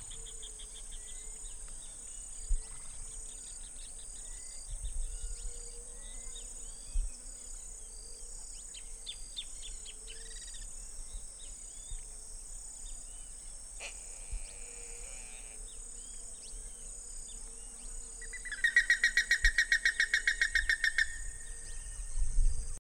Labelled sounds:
Plumbeous Ibis (Theristicus caerulescens)
- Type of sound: call